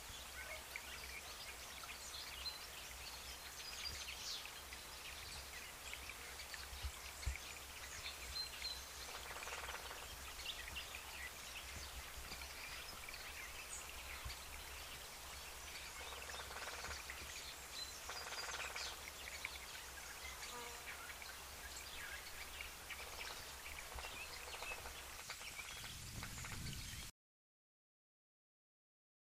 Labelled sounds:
Lesser Spotted Woodpecker (Dryobates minor)